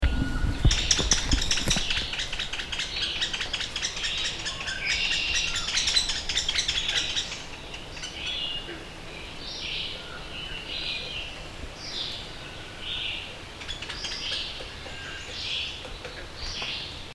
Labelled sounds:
Hairy Woodpecker (Leuconotopicus villosus)
- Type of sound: call
- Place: Finger Lakes National Forest, New York, United States
- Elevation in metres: 550
- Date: 2018-06-16 08:30